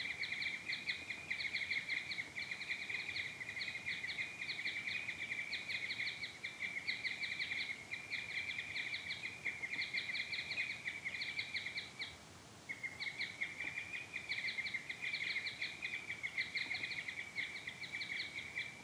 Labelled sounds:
Red Crossbill (Loxia curvirostra)